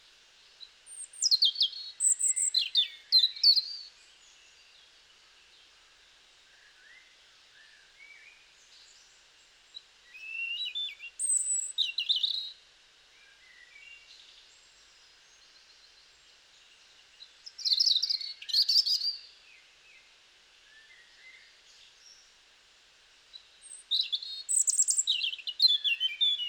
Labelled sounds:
European Robin (Erithacus rubecula)
- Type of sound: song